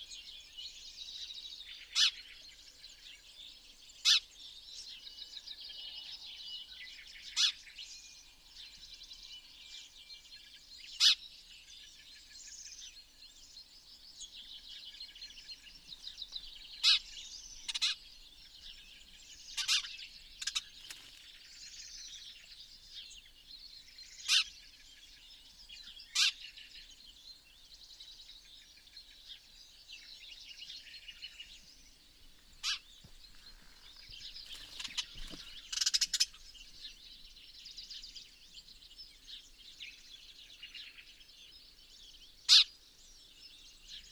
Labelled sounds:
House Sparrow (Passer domesticus)
- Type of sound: call